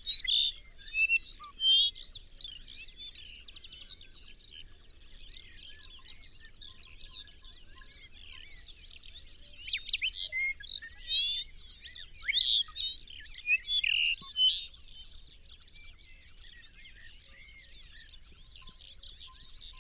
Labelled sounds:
Dupont's Lark (Chersophilus duponti)
- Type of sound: song